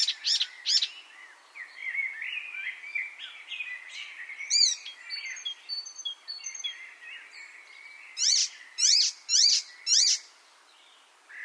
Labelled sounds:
Icterine Warbler (Hippolais icterina)
- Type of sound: song